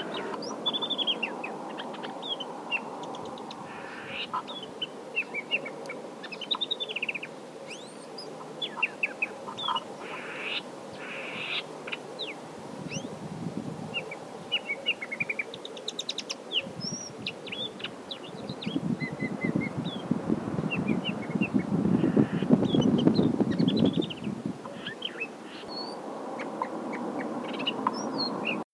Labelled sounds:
Chestnut-vented Warbler (Curruca subcoerulea)
- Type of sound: song